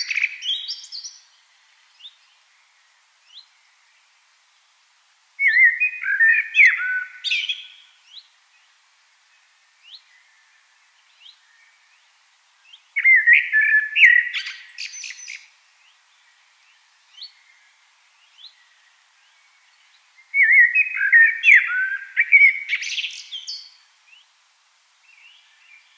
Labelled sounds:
Common Blackbird (Turdus merula)
- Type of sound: song